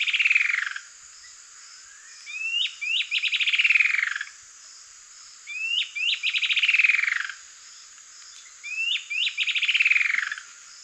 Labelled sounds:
Bluish-slate Antshrike (Thamnomanes schistogynus)
- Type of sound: song